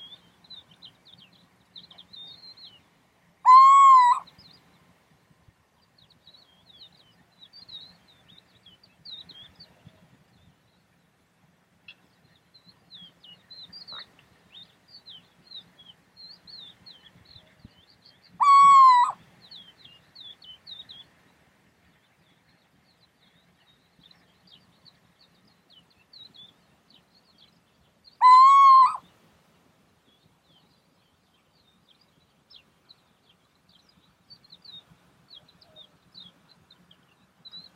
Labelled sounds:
Little Owl (Athene noctua)
- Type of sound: call